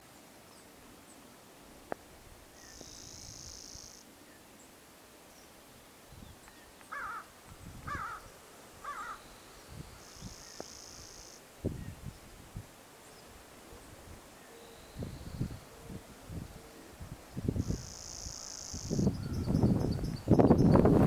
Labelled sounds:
Clay-colored Sparrow (Spizella pallida)
- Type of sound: song
- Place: Cavan-Monaghan (near Cavan), Peterborough County, Ontario, Canada
- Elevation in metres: 320
- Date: 2015-05-24 06:00
- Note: 2 birds calling from overgrown field E of road at top of hill on Jones 1/4 Line. Perfect habitat, overgrown field with low shrubs